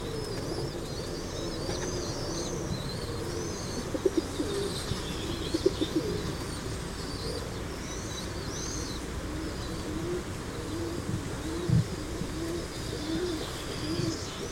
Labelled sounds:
Rock Dove (Columba livia)
- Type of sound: begging call, call, song
- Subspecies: domesticus
- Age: adult, nestling
- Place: Épernon, Eure-et-Loir, Centre-Val de Loire, France
- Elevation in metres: 130
- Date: 2020-07-13 18:00